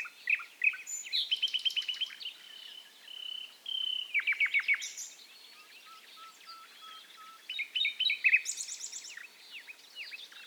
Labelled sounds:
Common Nightingale (Luscinia megarhynchos)
- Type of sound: song